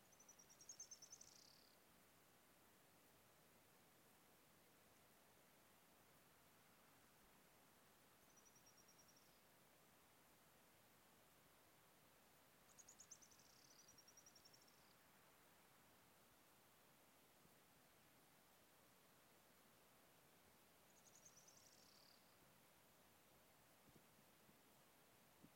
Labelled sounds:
Araucaria Tit-Spinetail (Leptasthenura setaria)